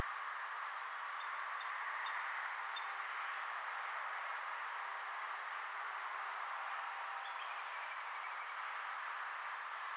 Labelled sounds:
Little Grebe (Tachybaptus ruficollis)
- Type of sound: flight call
- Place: Maarn, Utrechtse Heuvelrug, Utrecht, Netherlands
- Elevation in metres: 10
- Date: 2018-04-18 04:30